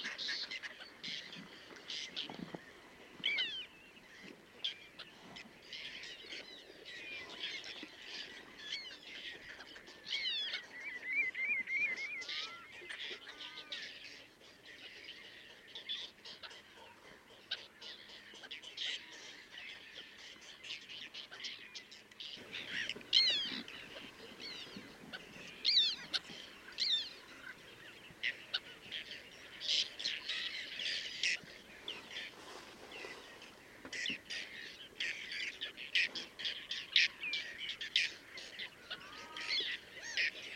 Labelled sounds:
Whiskered Tern (Chlidonias hybrida)